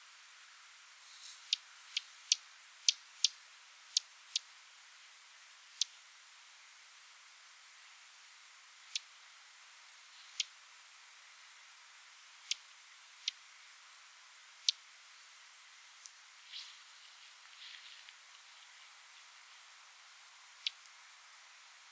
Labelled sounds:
Dusky Warbler (Phylloscopus fuscatus)
- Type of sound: call